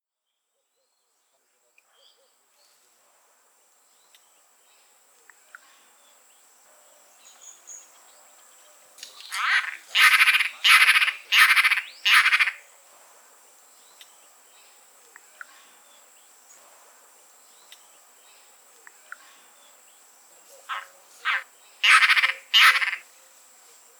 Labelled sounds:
Broad-billed Roller (Eurystomus glaucurus)
- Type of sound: call
- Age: adult
- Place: Abca's Creek Lodge, Bintang, Gambia
- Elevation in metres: 10
- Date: 2021-11-25 17:15